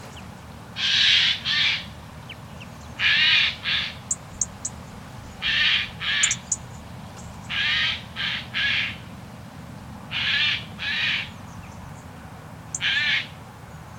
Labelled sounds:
Eurasian Jay (Garrulus glandarius)
- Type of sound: flight call
- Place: Carolles, Manche, Normandie, France
- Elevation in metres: 40
- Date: 2021-11-09 08:30